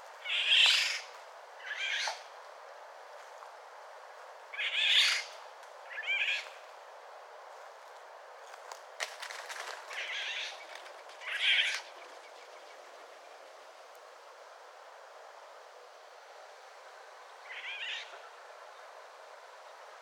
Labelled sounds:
Eurasian Golden Oriole (Oriolus oriolus)
- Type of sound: call